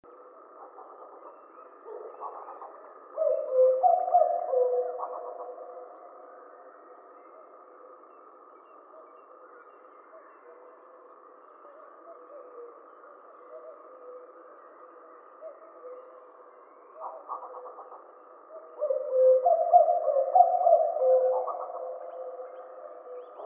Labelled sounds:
Common Cuckoo (Cuculus canorus)
- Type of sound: call, aggression
- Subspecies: canorus
- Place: Gmina Stary Brus (near Kołacze), włodawski, lubelskie, Poland
- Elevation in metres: 160
- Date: 2020-06-06 05:10